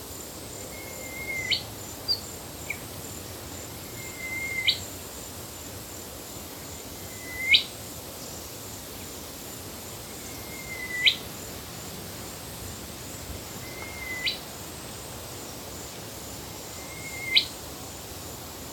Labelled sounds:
Rufous Whistler (Pachycephala rufiventris)
- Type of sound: call
- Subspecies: rufiventris
- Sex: male
- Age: adult
- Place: Clontarf Environment Reserve, Moreton Bay Region, Queensland, Australia
- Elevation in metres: 0
- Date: 2020-01-14 15:05